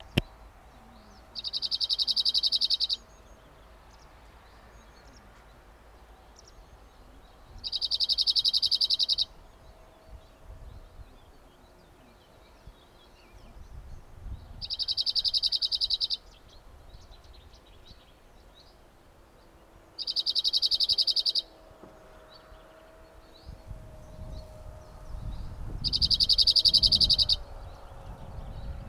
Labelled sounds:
Cirl Bunting (Emberiza cirlus)
- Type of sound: song
- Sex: male
- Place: Pontorson, Manche, Normandie, France
- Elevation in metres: 10
- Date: 2020-04-22 15:30